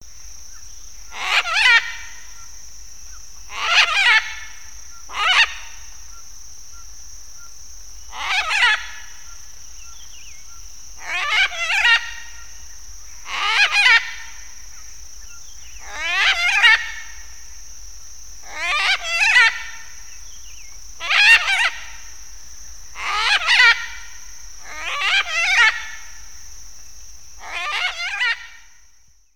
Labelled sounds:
Red-and-green Macaw (Ara chloropterus)
- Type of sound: call
- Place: BDFFP, Amazonas state, Brazil
- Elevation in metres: 110